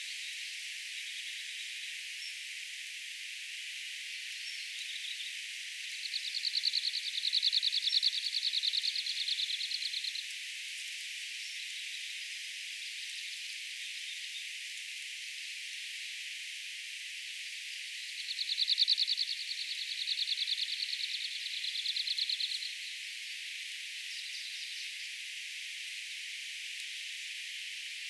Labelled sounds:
Arctic Warbler (Phylloscopus borealis)
- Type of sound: song